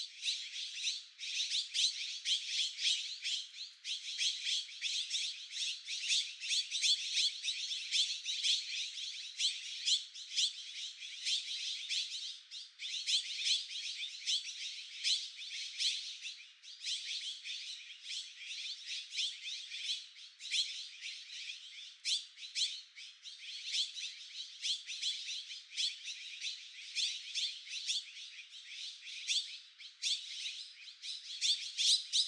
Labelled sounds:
Mexican Jay (Aphelocoma wollweberi)
- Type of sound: call
- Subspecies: arizonae
- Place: San Simon, Cochise County, Arizona, United States
- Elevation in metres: 1600
- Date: 2019-08-17 05:18